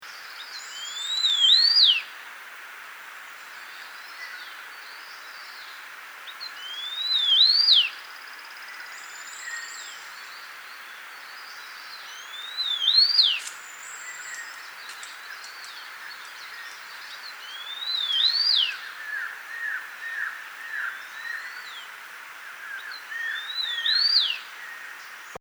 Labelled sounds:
Sunda Bush Warbler (Horornis vulcanius)
- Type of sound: song
- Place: Mount Kinabalu, Sabah, Borneo, Malaysia